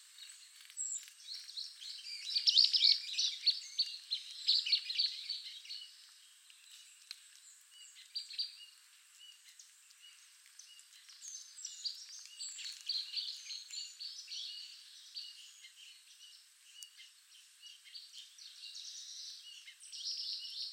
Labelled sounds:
Northern Tufted Flycatcher (Mitrephanes phaeocercus)
- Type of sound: call